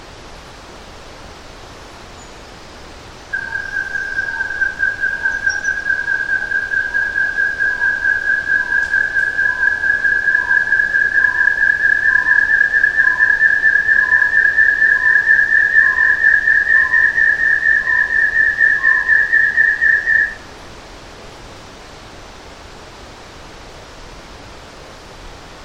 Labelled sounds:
Chestnut-bellied Partridge (Arborophila javanica)
- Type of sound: song
- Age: adult
- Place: Gunug Gede National Park, java, Indonesia
- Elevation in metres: 2300
- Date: 2016-08-16 11:00